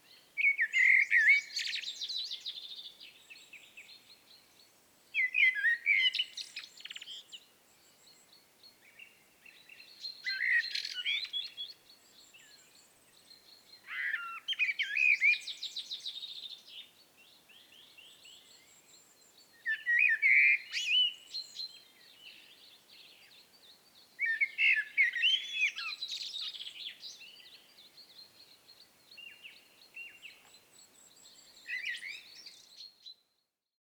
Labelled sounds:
Common Blackbird (Turdus merula)
- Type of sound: song